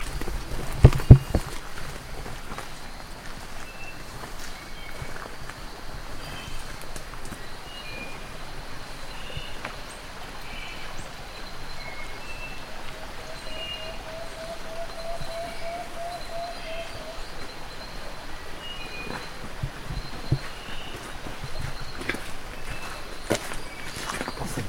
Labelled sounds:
Speckled Nightingale-Thrush (Catharus maculatus)
- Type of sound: song
- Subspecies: maculatus
- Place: Puerto Minero, Cordillera del Cóndor (Zamora Chinchipe), Ecuador
- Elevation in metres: 1400
- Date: 2020-01-30 06:57